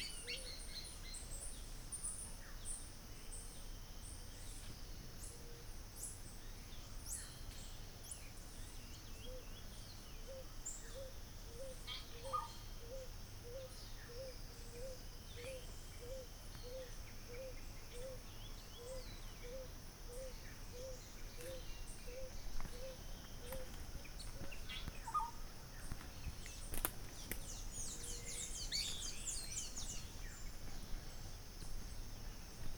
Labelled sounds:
Black-bellied Wren (Pheugopedius fasciatoventris)
- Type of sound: song